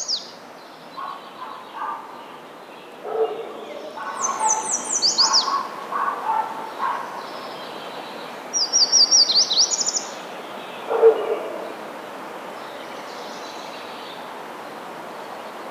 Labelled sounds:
American Yellow Warbler (Setophaga aestiva)
- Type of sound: song